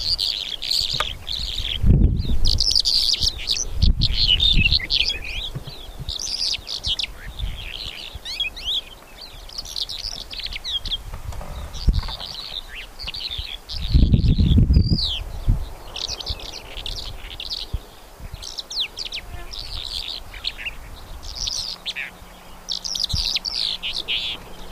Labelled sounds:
Bimaculated Lark (Melanocorypha bimaculata)
- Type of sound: song